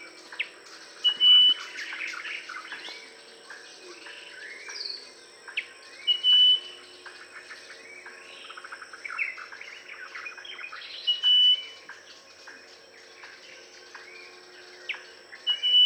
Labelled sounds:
Blackcap Illadopsis (Illadopsis cleaveri)
- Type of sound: song